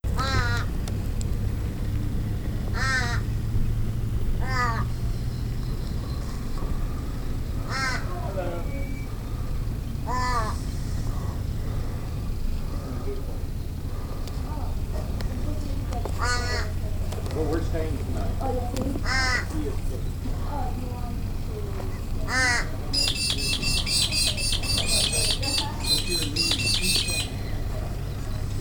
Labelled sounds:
Torresian Crow (Corvus orru)
- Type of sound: call
- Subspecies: cecilae
- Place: Musgrave Roadhouse (near Yarraden), Cook Shire, Queensland, Australia
- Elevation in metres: 80
- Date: 2023-07-17 17:00
- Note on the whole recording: Very vocal by the car park